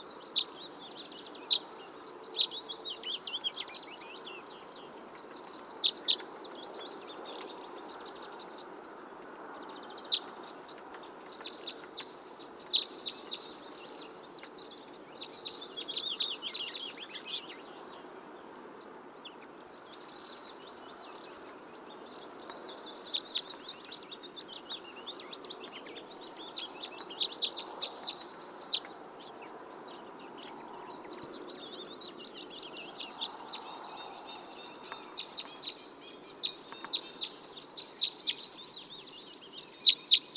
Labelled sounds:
Two-barred Crossbill (Loxia leucoptera)
- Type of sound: call